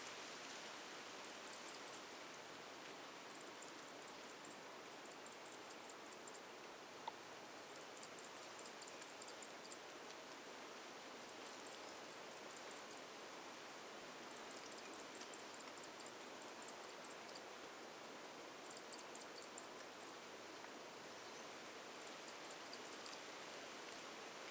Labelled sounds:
Red Fody (Foudia madagascariensis)
- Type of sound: song